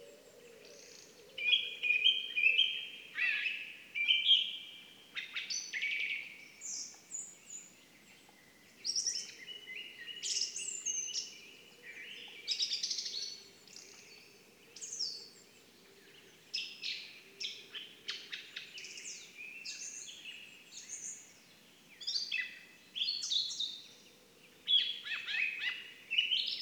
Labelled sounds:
Song Thrush (Turdus philomelos)
- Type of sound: song